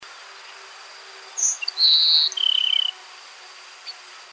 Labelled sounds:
Grassland Sparrow (Ammodramus humeralis)
- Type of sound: song
- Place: Itirapina, SP, Brazil
- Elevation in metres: 750
- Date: 1998-10-20 07:45
- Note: open cerrado (campo sujo)